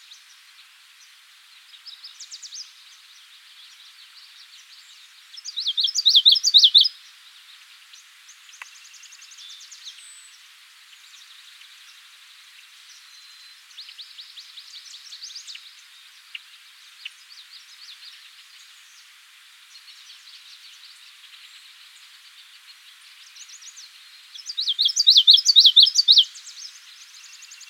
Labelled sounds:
Common Yellowthroat (Geothlypis trichas)
- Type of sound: song